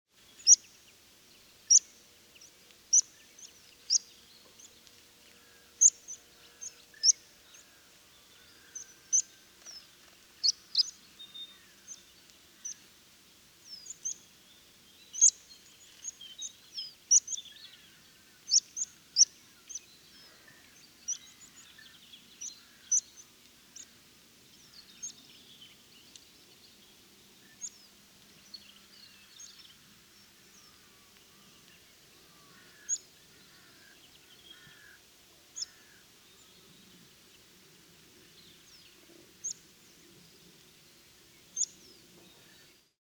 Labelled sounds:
Meadow Pipit (Anthus pratensis)
- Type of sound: flight call
- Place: Kalmthout, Antwerpen, Vlaanderen, Belgium
- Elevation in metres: 20
- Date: 2020-10-23 09:00